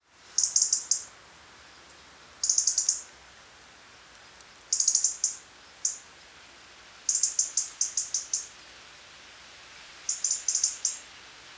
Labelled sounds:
European Robin (Erithacus rubecula)
- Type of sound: call
- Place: Santiago (near Tavira), Tavira, Faro, Portugal
- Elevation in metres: 10
- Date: 2019-10-02 09:41